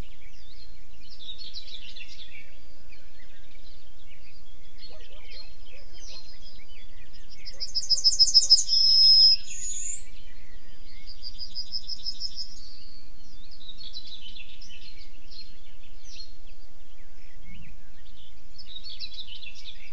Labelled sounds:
Yellowhammer (Emberiza citrinella)
- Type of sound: song